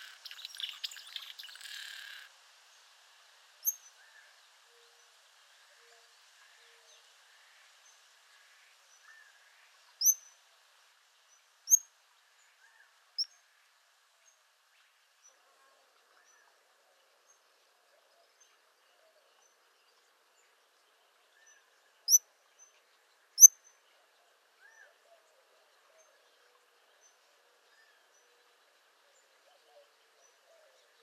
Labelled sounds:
Blue-throated Mountaingem (Lampornis clemenciae)
- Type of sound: song